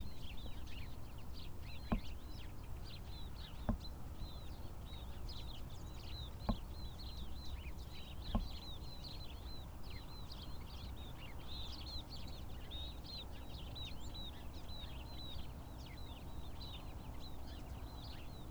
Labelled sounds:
Scaly-breasted Munia (Lonchura punctulata)
- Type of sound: call
- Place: Moinho da Ordem, Portugal
- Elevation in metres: 0
- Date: 2022-12-02 09:03